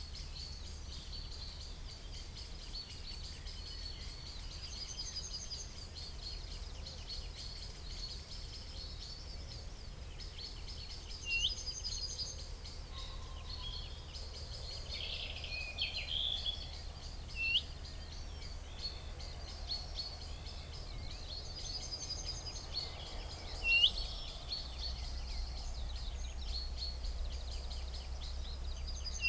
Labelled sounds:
Willow Warbler (Phylloscopus trochilus)